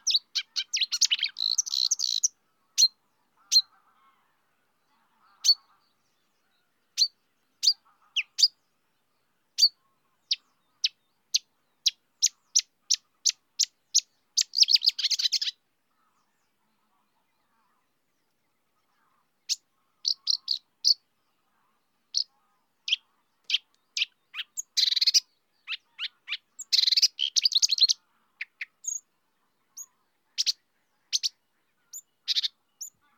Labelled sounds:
Marsh Warbler (Acrocephalus palustris)
- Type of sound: song